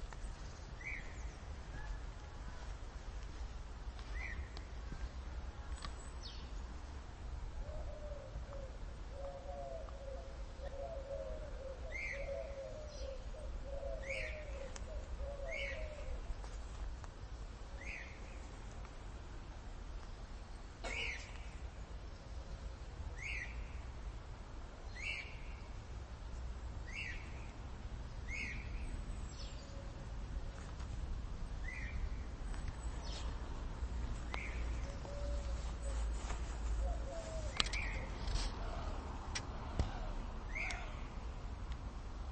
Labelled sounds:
Cockatiel (Nymphicus hollandicus)
- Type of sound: call